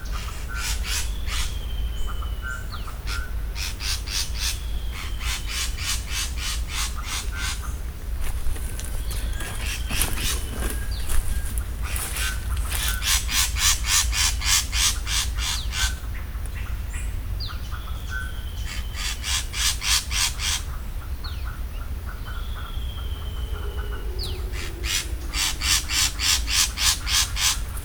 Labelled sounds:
Red-throated Ant Tanager (Habia fuscicauda)
- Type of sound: call